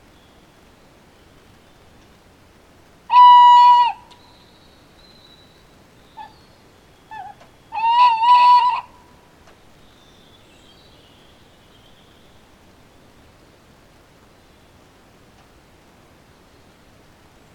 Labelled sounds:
Tawny Owl (Strix aluco)
- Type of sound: song